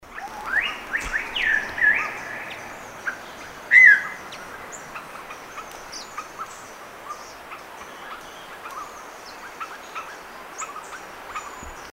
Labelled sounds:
Striated Laughingthrush (Grammatoptila striata)
- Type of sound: call, song
- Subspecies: cranbrooki
- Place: Tashigang, Trashigang, Bhutan
- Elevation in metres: 1600
- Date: 2012-11-17 14:00